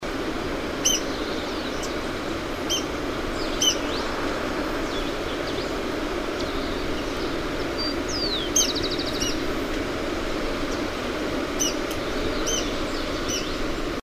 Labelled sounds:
Creamy-crested Spinetail (Cranioleuca albicapilla)
- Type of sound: call
- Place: Acobamba 11°46'S - 74°47'W, Huancayo, Peru
- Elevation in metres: 2318
- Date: 2007-05-24